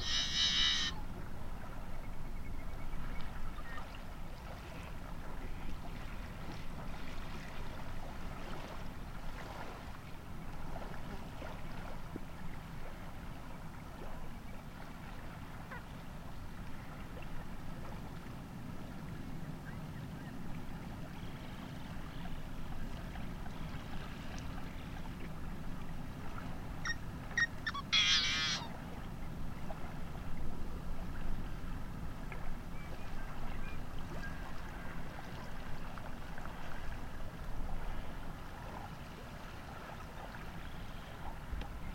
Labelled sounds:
Yellow-headed Blackbird (Xanthocephalus xanthocephalus)
- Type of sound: song